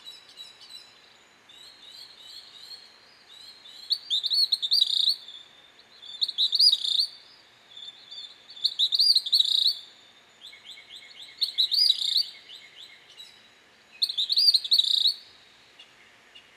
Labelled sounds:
Grey Kingbird (Tyrannus dominicensis)
- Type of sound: dawn song